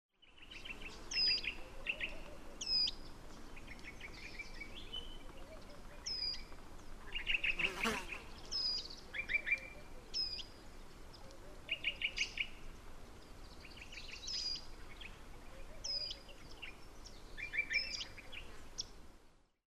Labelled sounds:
Abyssinian White-eye (Zosterops abyssinicus)
- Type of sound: call
- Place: Ayn Hamran, Dhofar Governorate, Oman
- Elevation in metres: 110
- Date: 2023-01-25 09:30